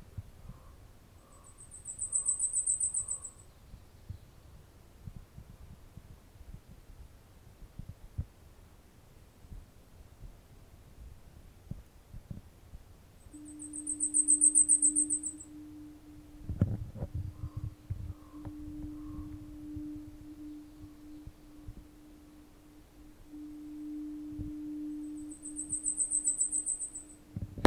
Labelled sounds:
Blackpoll Warbler (Setophaga striata)
- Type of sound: song